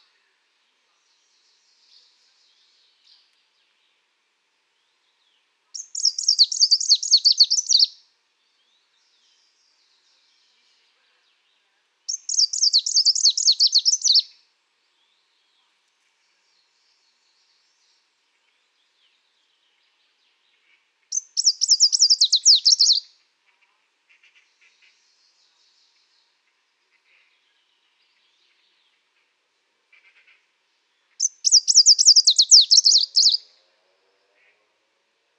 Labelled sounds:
Greenish Warbler (Phylloscopus trochiloides)
- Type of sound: song